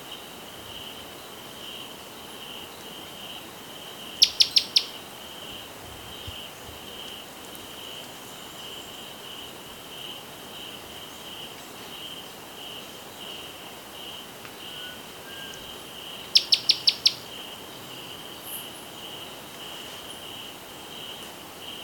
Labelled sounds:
Olive Tufted Flycatcher (Mitrephanes olivaceus)
- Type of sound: call